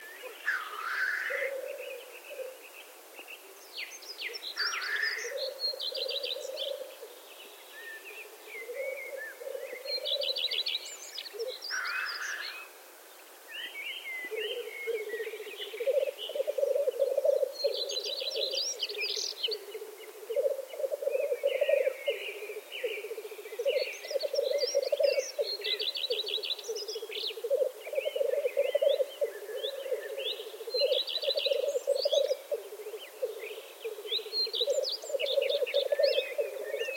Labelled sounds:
Black Grouse (Lyrurus tetrix)
- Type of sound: song
- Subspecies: tetrix
- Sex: male
- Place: Habkern, Interlaken, Bern, Switzerland
- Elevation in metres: 1800
- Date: 2017-05-26 06:30